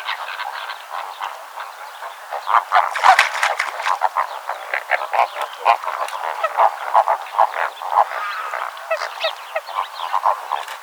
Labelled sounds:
Greater Flamingo (Phoenicopterus roseus)